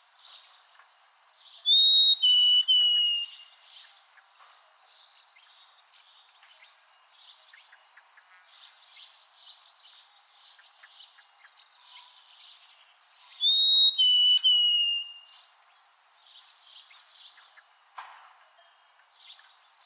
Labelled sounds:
White-throated Sparrow (Zonotrichia albicollis)
- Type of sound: song